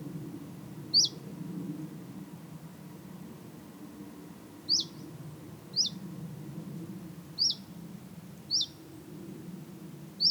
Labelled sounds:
Common Chiffchaff (Phylloscopus collybita)
- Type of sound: call